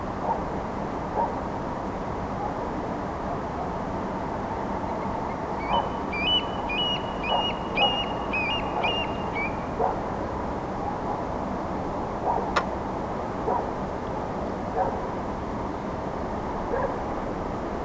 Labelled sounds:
Eurasian Stone-curlew (Burhinus oedicnemus)
- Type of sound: nocturnal flight call
- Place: Mouroux, Seine-et-Marne, Île-de-France, France
- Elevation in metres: 140
- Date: 2024-03-14 04:30